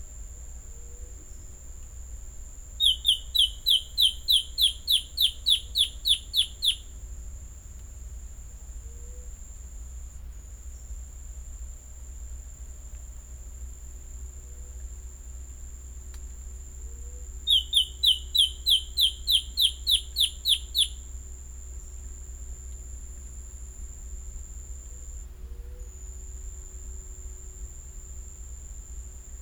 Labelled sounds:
Bare-crowned Antbird (Gymnocichla nudiceps)
- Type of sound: song